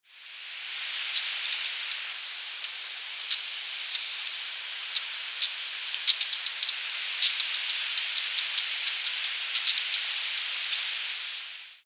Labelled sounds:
White-throated Hummingbird (Leucochloris albicollis)
- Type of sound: song
- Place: PN Caaraza, Minas Gerais, Brazil
- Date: 1992-06-17